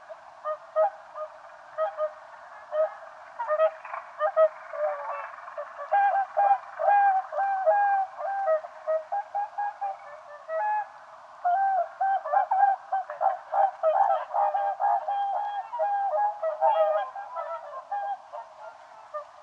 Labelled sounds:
Whooper Swan (Cygnus cygnus)
- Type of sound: call